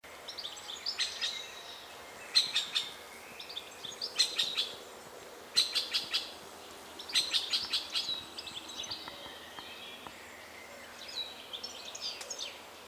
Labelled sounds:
Middle Spotted Woodpecker (Dendrocoptes medius)
- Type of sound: call
- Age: adult
- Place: Schlosspark Sacrow, Germany
- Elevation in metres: 30
- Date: 2021-06-16 17:03